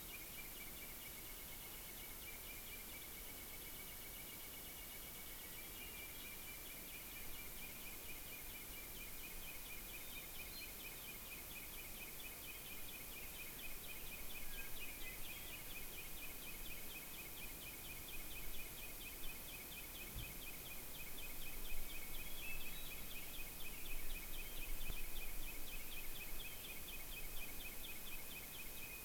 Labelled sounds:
Ruby-crowned Kinglet (Corthylio calendula)